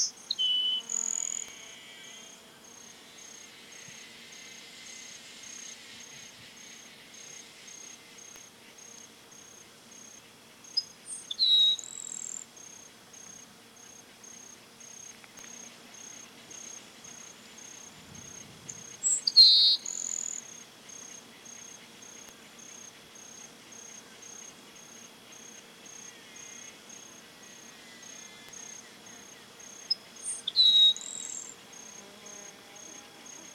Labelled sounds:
Grassland Sparrow (Ammodramus humeralis)
- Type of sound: song